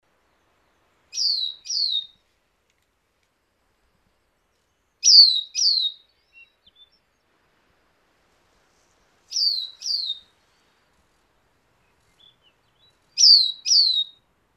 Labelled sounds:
Bicknell's Thrush (Catharus bicknelli)
- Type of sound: call, song
- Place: Cannon Mountain, Grafton Co., New Hampshire, United States
- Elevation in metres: 1200
- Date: 2010-06-08 05:00
- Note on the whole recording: three variations of the contact call, including an unusual doubled one